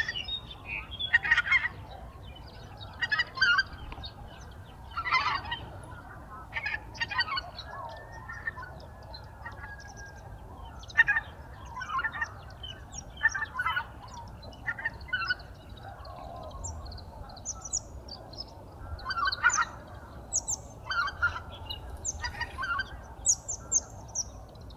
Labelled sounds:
Greater White-fronted Goose (Anser albifrons)
- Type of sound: call